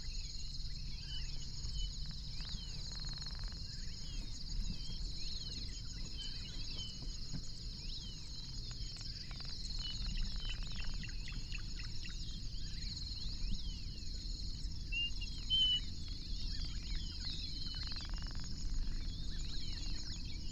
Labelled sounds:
Flappet Lark (Mirafra rufocinnamomea)
- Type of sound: song